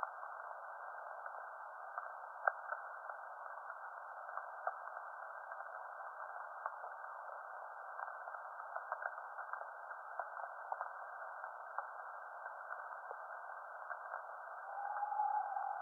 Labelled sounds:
Tawny Owl (Strix aluco)
- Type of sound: song